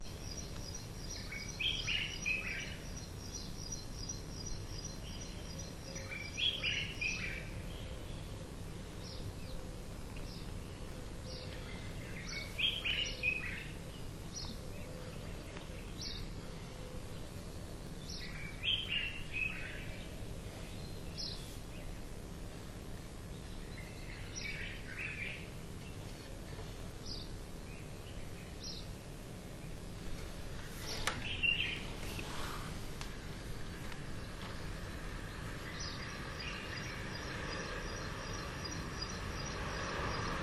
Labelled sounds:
White-spectacled Bulbul (Pycnonotus xanthopygos)
- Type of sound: song
- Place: Herzliya Pituach, Israel
- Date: 2011-04-22 7:35